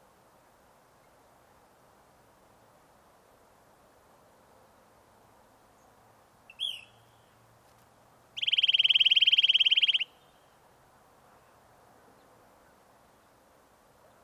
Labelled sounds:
Juniper Titmouse (Baeolophus ridgwayi)
- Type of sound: song